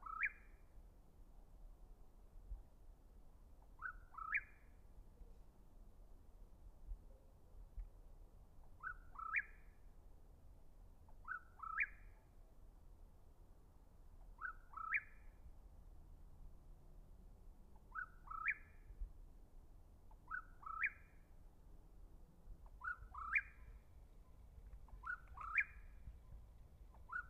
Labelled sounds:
Mexican Whip-poor-will (Antrostomus arizonae)
- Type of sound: song